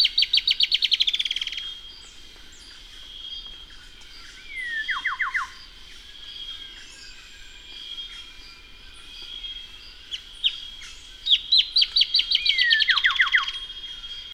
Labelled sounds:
Striated Antbird (Drymophila devillei)
- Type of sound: song